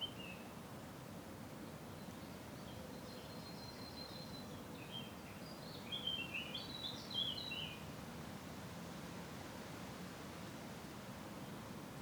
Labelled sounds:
Yellowhammer (Emberiza citrinella)